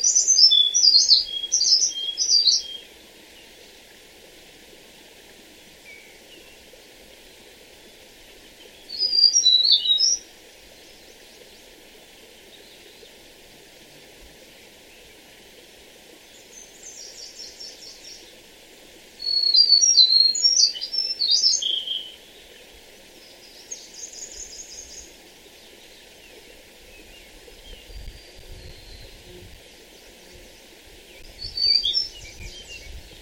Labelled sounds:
Himalayan Shortwing (Brachypteryx cruralis)
- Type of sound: song